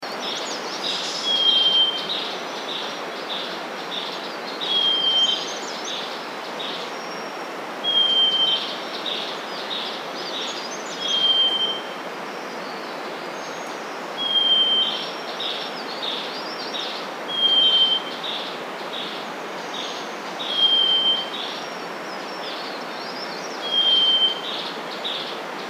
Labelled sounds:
Eyebrowed Wren-Babbler (Napothera epilepidota)
- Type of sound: song
- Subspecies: epilepidota
- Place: Gunung Gede National Park, Java, Indonesia
- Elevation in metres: 1800
- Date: 2013-11-05 08:45